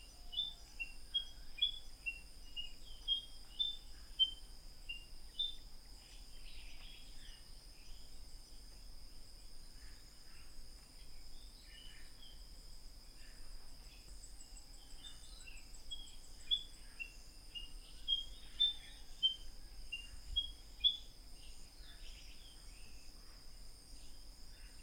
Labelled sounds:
Northern Fantail (Rhipidura rufiventris)
- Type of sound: song